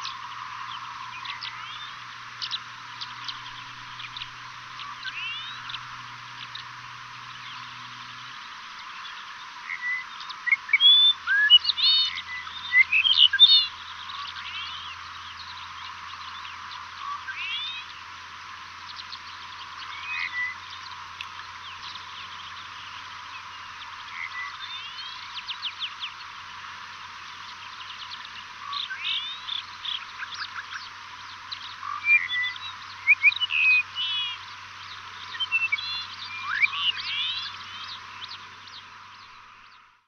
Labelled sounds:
Dupont's Lark (Chersophilus duponti)
- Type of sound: song